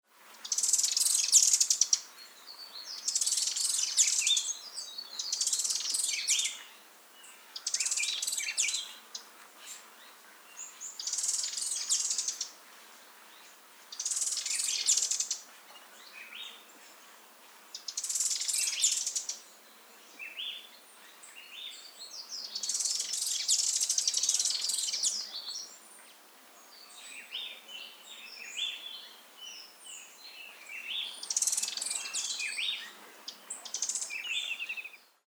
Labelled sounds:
Superciliaried Hemispingus (Thlypopsis superciliaris)
- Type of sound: call
- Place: Reserva Rio Blanco, Aguas de Manizales, Manizales, Colombia
- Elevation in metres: 2200
- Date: 2017-02-02 08:09